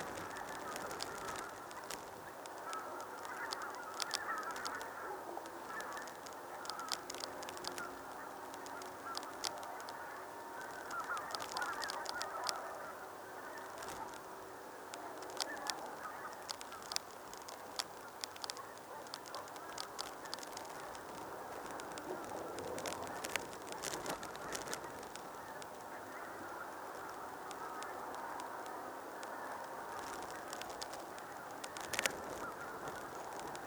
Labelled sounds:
Greater White-fronted Goose (Anser albifrons)
- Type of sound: nocturnal flight call